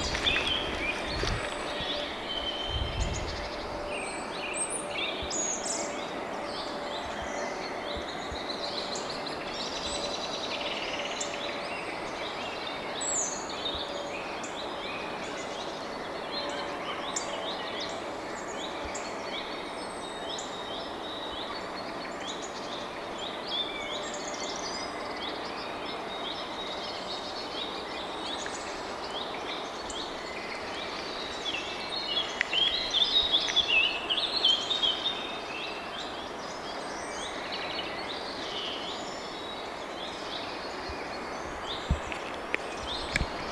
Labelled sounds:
Hawfinch (Coccothraustes coccothraustes)
- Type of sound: call